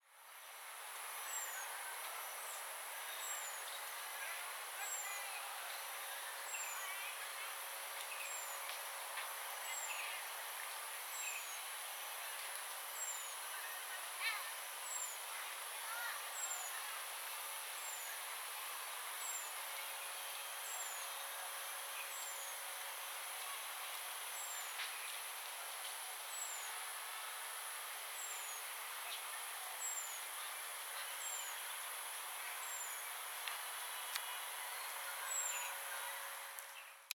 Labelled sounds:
Asian Brown Flycatcher (Muscicapa dauurica)
- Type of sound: call
- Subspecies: dauurica
- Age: adult
- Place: West Coast Park, Singapore
- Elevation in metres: 0
- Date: 2023-10-01 17:00